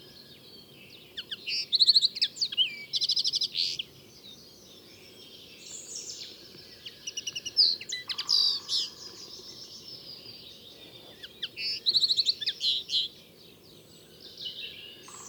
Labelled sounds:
Common Linnet (Linaria cannabina)
- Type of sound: song